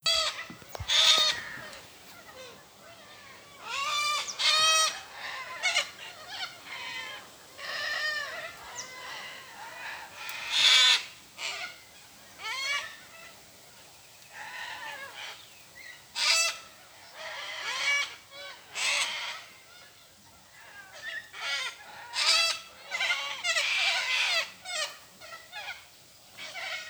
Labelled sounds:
Little Corella (Cacatua sanguinea)
- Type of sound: call
- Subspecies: sanguinea
- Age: adult
- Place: Harrison Dam Conservation Area (near Middle Point), Litchfield Municipality, Northern Territory, Australia
- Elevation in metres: 10
- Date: 2023-07-29 14:38
- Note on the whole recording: calls from birds perched in heat of afternoon